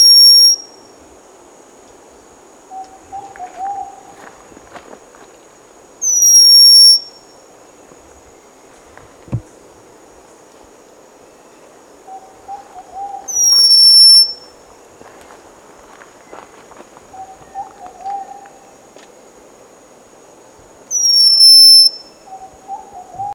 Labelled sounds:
Southern Nightingale-Wren (Microcerculus marginatus)
- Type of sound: call